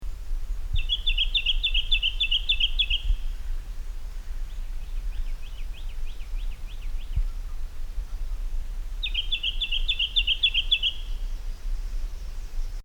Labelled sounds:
Jacky Winter (Microeca fascinans)
- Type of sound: song
- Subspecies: fascinans
- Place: Mogo Creek, Yengo National Park, New South Wales, Australia
- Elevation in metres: 240